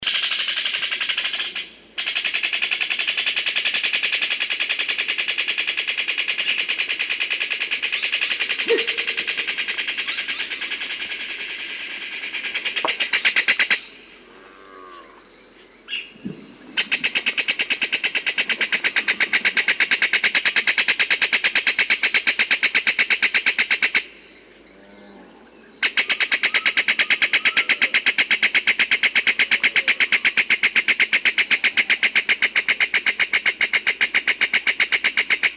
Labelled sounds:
Ringed Kingfisher (Megaceryle torquata)
- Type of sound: call
- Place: Miranda, MS. Refúgio da Ilha, Brazil
- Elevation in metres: 110
- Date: 2013-10-11 18:22
- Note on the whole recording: along levée with water on one side and forest on the other